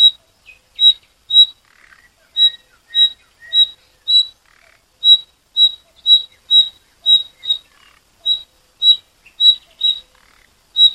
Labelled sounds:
Common Nightingale (Luscinia megarhynchos)
- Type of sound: call